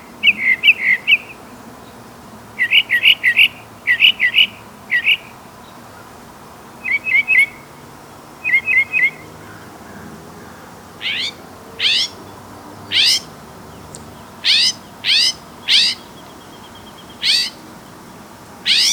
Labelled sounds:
Northern Mockingbird (Mimus polyglottos)
- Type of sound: song